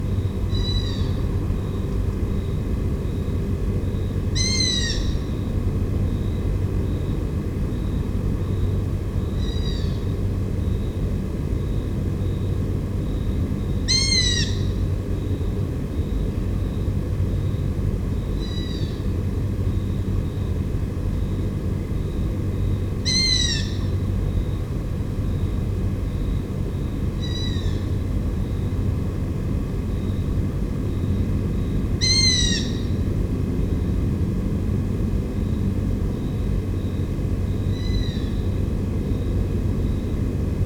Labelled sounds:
Long-eared Owl (Asio otus)
- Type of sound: begging call
- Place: Leno, Provincia di Brescia, Lombardia, Italy
- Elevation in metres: 70
- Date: 2022-07-21 00:00